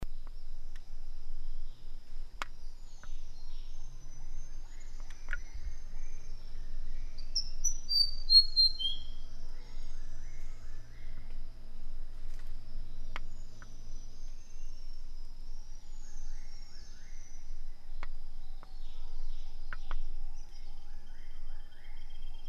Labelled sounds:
White-throated Fantail (Rhipidura albicollis)
- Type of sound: song
- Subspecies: atrata
- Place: Fraser's Hill, Pahang, Malaysia
- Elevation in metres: 1150
- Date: 2011-06-12 08:05